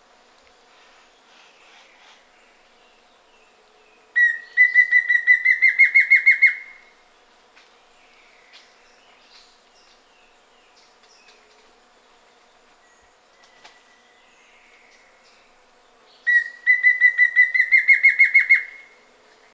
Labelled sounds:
Mayan Antthrush (Formicarius moniliger)
- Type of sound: song